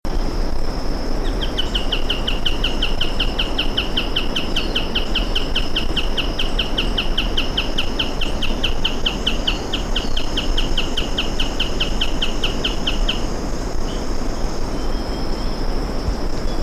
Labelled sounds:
White-crowned Tapaculo (Scytalopus atratus)
- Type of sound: song
- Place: Cock-of-the-Rock Lodge, San Pedro, Pilcopata Road, Dpto. Cusco, Peru
- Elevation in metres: 1450
- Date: 2004-12-23 17:00